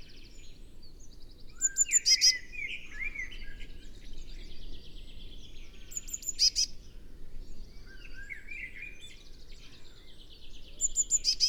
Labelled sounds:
Eurasian Blue Tit (Cyanistes caeruleus)
- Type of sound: call